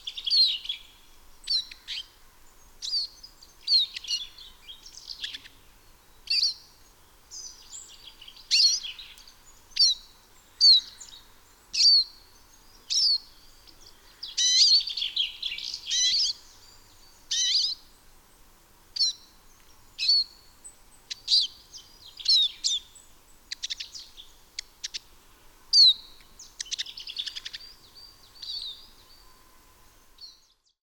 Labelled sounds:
Eurasian Siskin (Spinus spinus)